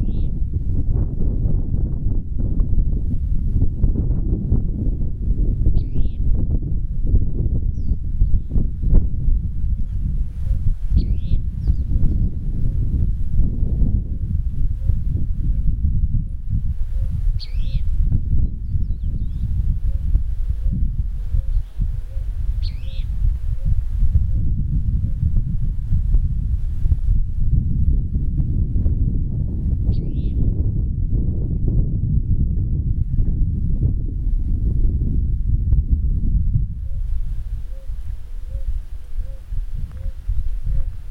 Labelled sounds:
Lesser Elaenia (Elaenia chiriquensis)
- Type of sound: song